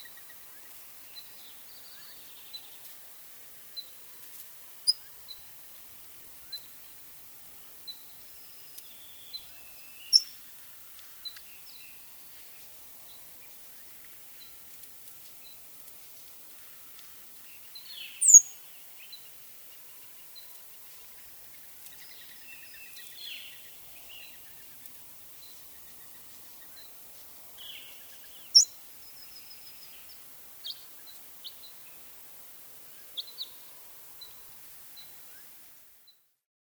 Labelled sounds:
California Towhee (Melozone crissalis)
- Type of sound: call
- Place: Barnett Ranch Preserve, Ramona, San Diego County, California, United States
- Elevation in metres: 420
- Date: 2021-07-07 08:23
- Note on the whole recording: faint calls from foraging bird